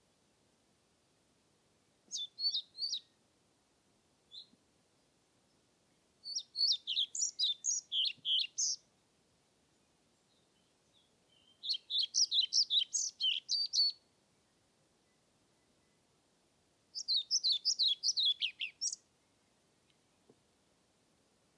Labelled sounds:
European Pied Flycatcher (Ficedula hypoleuca)
- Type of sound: song